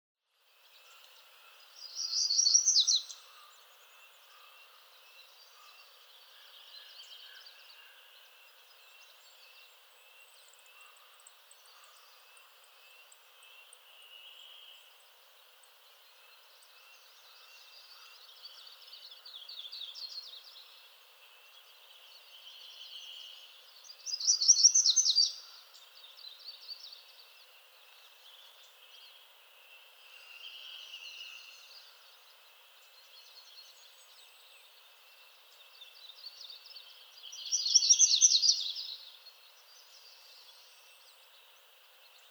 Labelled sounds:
Hermit Warbler (Setophaga occidentalis)
- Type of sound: song
- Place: Chevron Meadow (Crane Flat), Yosemite National Park, California, United States
- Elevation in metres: 1900
- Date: 2013-05-14 06:38